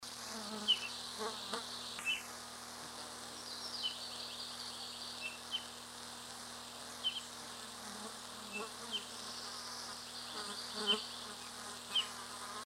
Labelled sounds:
Eurasian Bullfinch (Pyrrhula pyrrhula)
- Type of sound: begging call, call
- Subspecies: pyrrhula
- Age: juvenile
- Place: Barda, Ekhirit-Bulagatsky District, Irkutskaya oblast', Russian Federation
- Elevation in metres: 500
- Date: 1993-06-27 14:30